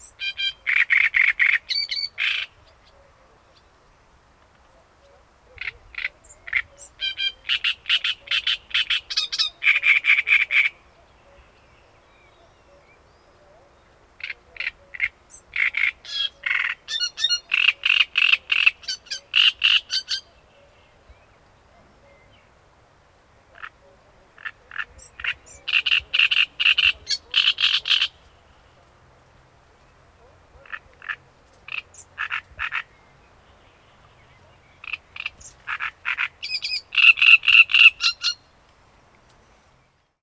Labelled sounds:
Great Reed Warbler (Acrocephalus arundinaceus)
- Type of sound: song